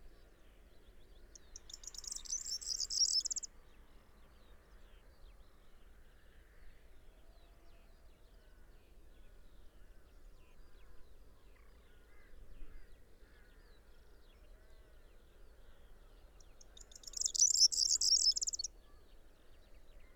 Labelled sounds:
Corn Bunting (Emberiza calandra)
- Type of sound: song